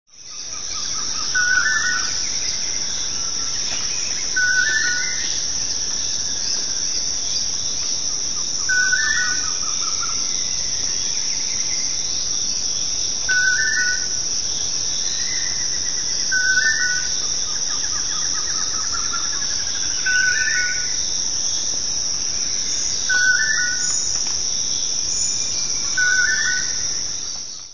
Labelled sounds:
Long-tailed Manakin (Chiroxiphia linearis)
- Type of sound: song
- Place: El Chocoyero, Ticuantepe, Managua, Nicaragua
- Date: 2003-06-13